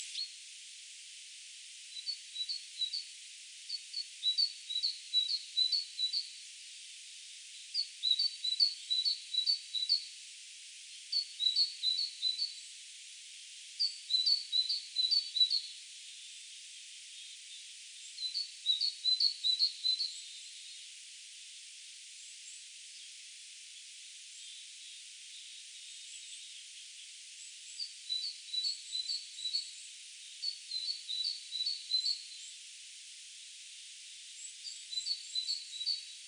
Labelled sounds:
Great Tit (Parus major)
- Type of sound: song
- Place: Siebentischwald, Augsburg, Bavarian Swabia, Bavaria(katta 1), Germany
- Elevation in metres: 500
- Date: 2016-02-09 10:30